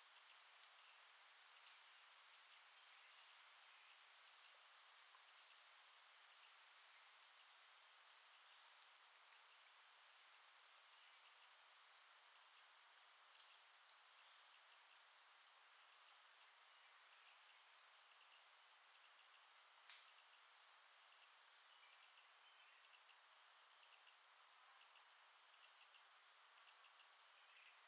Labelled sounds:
Andaman Serpent Eagle (Spilornis elgini)
- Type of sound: flight call